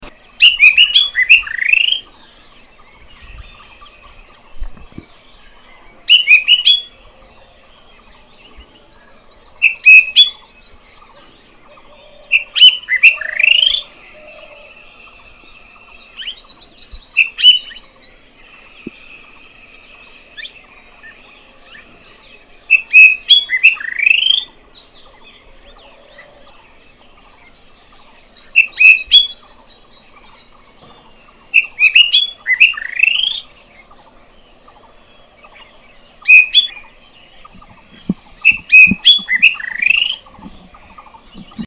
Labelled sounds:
Ashy Bulbul (Hemixos flavala)
- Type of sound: song
- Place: sattal, India
- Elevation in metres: 1350
- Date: 2016-04-20 06:30